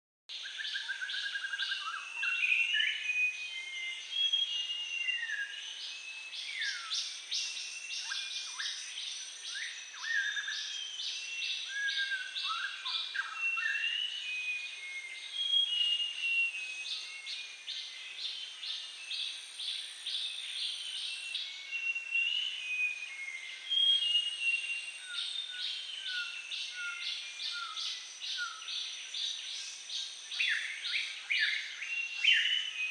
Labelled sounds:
Moustached Babbler (Malacopteron magnirostre)
- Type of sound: call, song
- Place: Weg am Sungai Tahan, nach N, Taman Negara, Jerantut District (near Kuala Tahan), Pahang, Malaysia
- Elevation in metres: 90
- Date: 2005-02-24 07:14
- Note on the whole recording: Three M.B. and more, calls very lively, song with mostly seven notes, decreasing with a vocal leap inbetween. Same situation as in XC511179